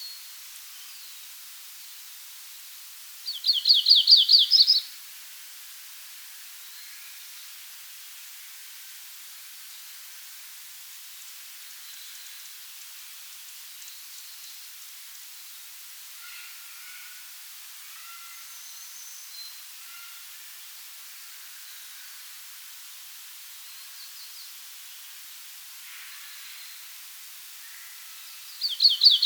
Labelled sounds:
Audubon's Warbler (Setophaga auduboni)
- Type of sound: song